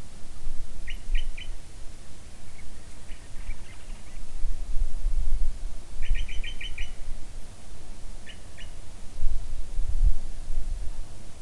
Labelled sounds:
Australian Ringneck (Barnardius zonarius)